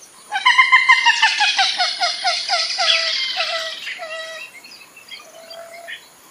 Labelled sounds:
Purple Gallinule (Porphyrio martinica)
- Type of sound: song
- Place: Pisicultura - Goiânia, Goiânia, Goiás, Brazil
- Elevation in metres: 700
- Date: 2018-12-31 9:40